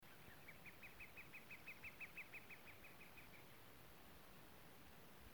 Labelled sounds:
Jameson's Snipe (Gallinago jamesoni)
- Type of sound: nocturnal flight call
- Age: adult
- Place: Laguna Chinchilla, Saraguro, Loja, Ecuador
- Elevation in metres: 3700
- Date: 2020-10-25 05:00